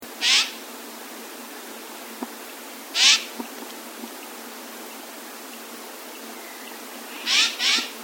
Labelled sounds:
White-collared Jay (Cyanolyca viridicyanus)
- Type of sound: call
- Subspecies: viridicyanus
- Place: Old rd Cochabamba - V. Tunari, Camp 2; Carrasco NP, Cochabamba, Bolivia
- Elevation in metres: 2000
- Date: 1996-07-07 6:37